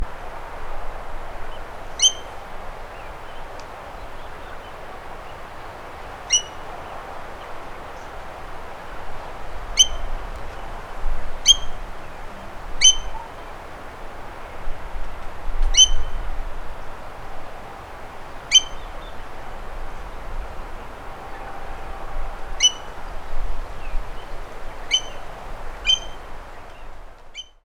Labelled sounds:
Beach Stone-curlew (Esacus magnirostris)
- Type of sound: call
- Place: Cooloola, Gympie Regional, Queensland, Australia
- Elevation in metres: 60
- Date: 2012-12-18 09:00